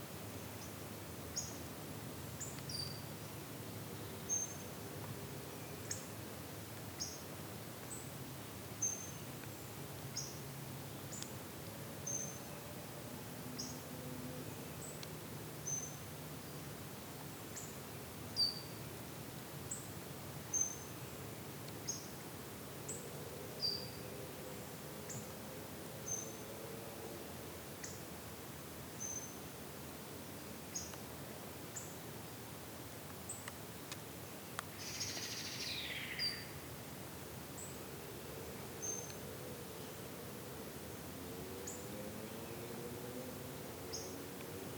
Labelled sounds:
Hawfinch (Coccothraustes coccothraustes)